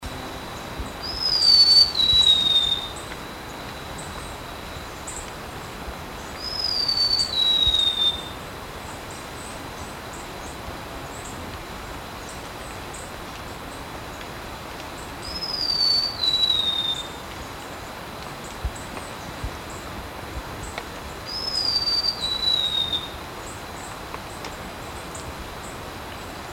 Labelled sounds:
Buff-breasted Mountain Tanager (Dubusia taeniata)
- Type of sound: song
- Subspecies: taeniata
- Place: Zamora-Chinchipe: camp on Ventanilla-Christopher Parson trail, Reserva Tapichalaca, Ecuador
- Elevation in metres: 2400
- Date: 2005-09-20 11:30